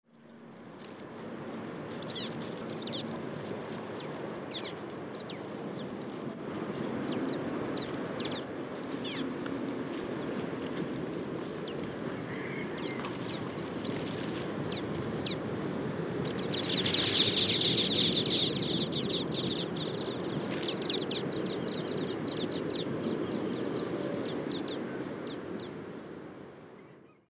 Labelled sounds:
Common Waxbill (Estrilda astrild)
- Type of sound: call
- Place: Lugar do Baixo, Madeira, Portugal
- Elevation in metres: 2
- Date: 2011-09-01 17:51
- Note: calls of single birds then of the whole flock flying off